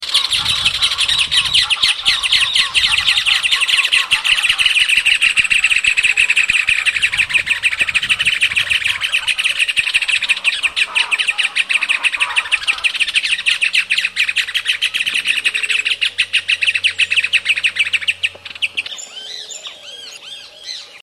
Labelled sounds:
Grey-crested Cacholote (Pseudoseisura unirufa)
- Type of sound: alarm call, call
- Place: Region of Mutum River, Barão de Melgaço, MT, Brazil
- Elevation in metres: 140
- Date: 2004-08-04 09:00